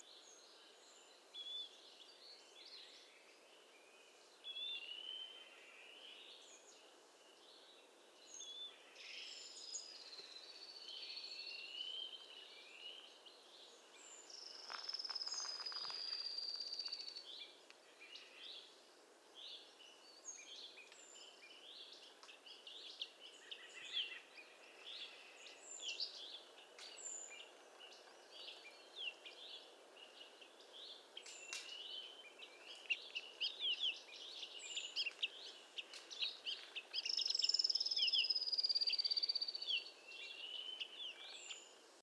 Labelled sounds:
White-striped Woodcreeper (Lepidocolaptes leucogaster)
- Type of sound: song